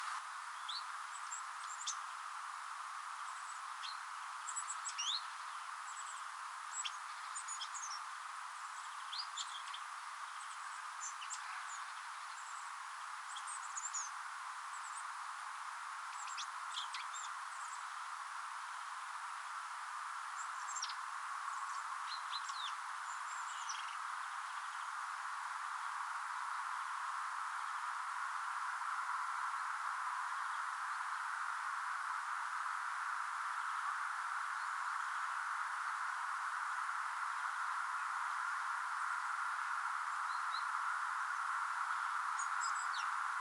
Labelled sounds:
Great Tit (Parus major)
- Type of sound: call
- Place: Siebentischwald, Augsburg, Bavarian Swabia, Bavaria(katta 1), Germany
- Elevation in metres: 500
- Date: 2016-02-12 09:30